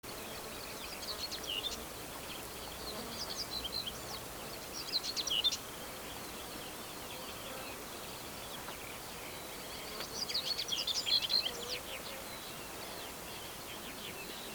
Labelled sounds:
Common Whitethroat (Curruca communis)
- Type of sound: song
- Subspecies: volgensis
- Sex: male
- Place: Ponomarevka, Sharlyksky District, Orenburgskaya oblast, Russian Federation
- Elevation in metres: 150
- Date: 2014-05-19 15:30